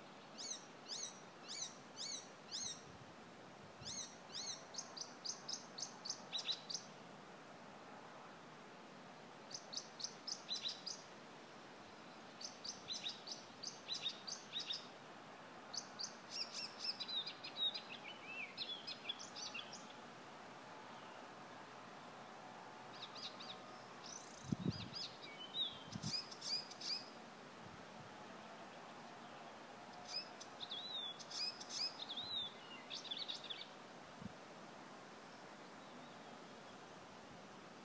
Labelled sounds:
Blyth's Reed Warbler (Acrocephalus dumetorum)
- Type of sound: song